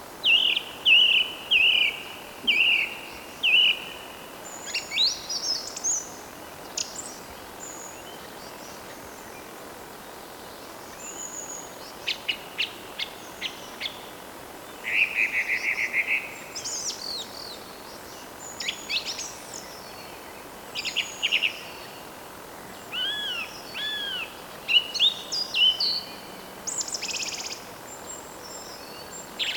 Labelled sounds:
Song Thrush (Turdus philomelos)
- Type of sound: song